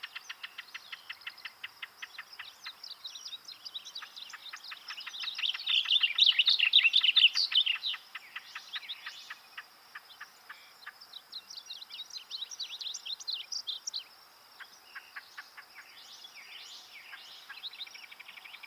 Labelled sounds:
Blue Grosbeak (Passerina caerulea)
- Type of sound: song